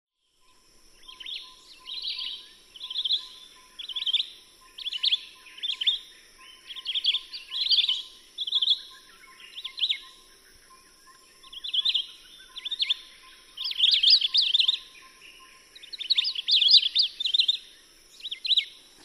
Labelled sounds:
Red-faced Woodland Warbler (Phylloscopus laetus)